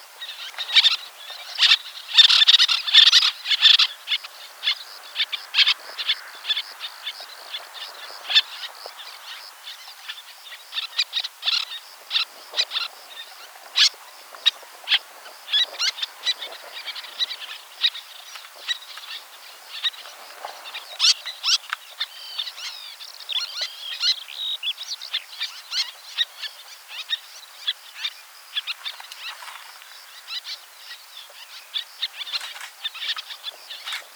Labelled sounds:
Little Tern (Sternula albifrons)
- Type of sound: call, flight call
- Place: Saintes-Maries-de-la-Mer, Bouches-du-Rhône, Provence-Alpes-Côte d'Azur, France
- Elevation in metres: 0
- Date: 2017-05-26 20:00